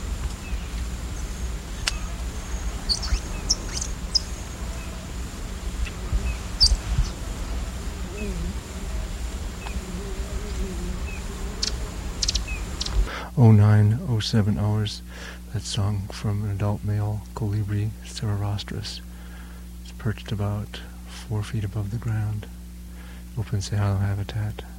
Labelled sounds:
White-vented Violetear (Colibri serrirostris)
- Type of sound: song